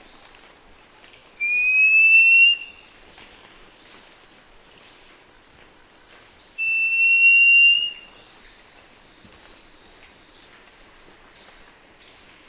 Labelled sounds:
Crested Eagle (Morphnus guianensis)
- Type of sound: call